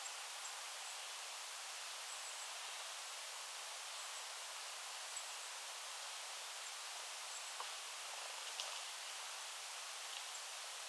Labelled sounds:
Goldcrest (Regulus regulus)